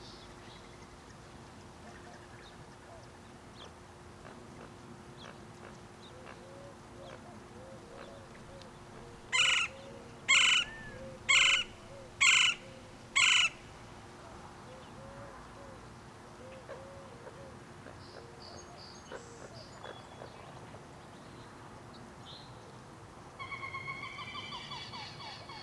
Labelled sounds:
Gila Woodpecker (Melanerpes uropygialis)